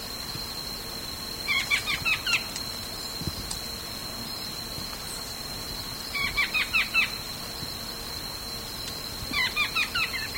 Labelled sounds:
Black-bellied Antwren (Formicivora melanogaster)
- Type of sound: call